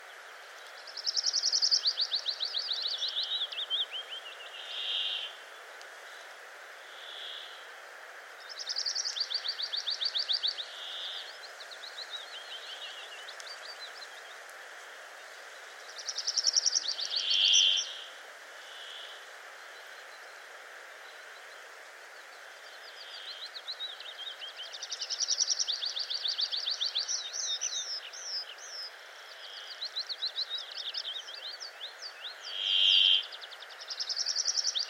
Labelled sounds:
Tree Pipit (Anthus trivialis)
- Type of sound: song
- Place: Dividal, Målselv, Troms, Norway
- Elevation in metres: 420
- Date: 2014-06-20 07:00